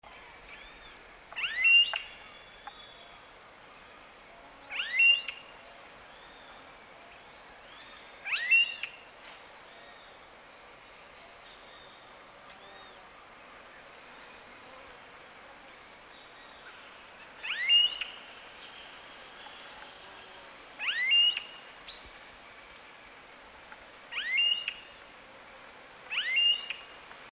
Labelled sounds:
Smooth-billed Ani (Crotophaga ani)
- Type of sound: call
- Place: Sinnamary, Cayenne, French Guiana
- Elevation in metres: 10
- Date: 2015-01-11 08:00